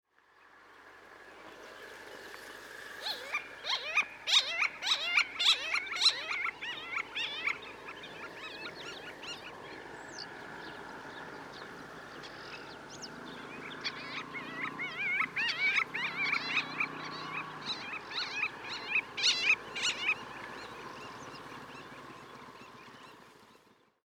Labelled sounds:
White-tailed Lapwing (Vanellus leucurus)
- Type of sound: call
- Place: Horolazim wetland, Khuzestan Province, Iran
- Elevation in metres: 0
- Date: 2017-04-14 10:26